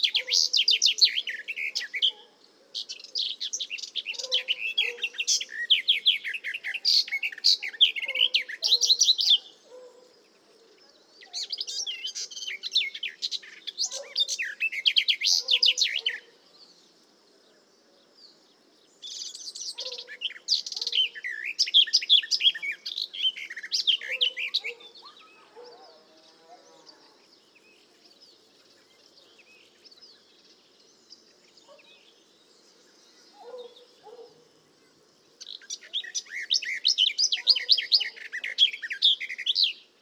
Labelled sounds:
Garden Warbler (Sylvia borin)
- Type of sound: song